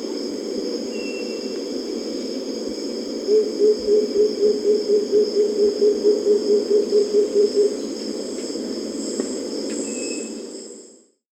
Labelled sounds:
White-mantled Barbet (Capito hypoleucus)
- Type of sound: song